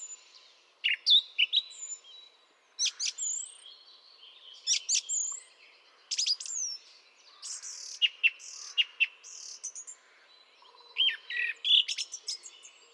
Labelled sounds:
Song Thrush (Turdus philomelos)
- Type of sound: song